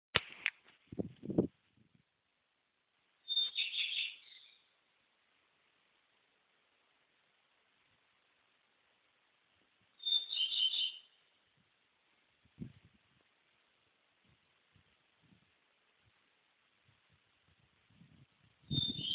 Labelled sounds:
Common Redstart (Phoenicurus phoenicurus)
- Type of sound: song
- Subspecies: phoenicurus
- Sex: male
- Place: Busto Arsizio, Province of Varese, Lombardy, Italy
- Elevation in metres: 220
- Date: 2013-06-06 03:30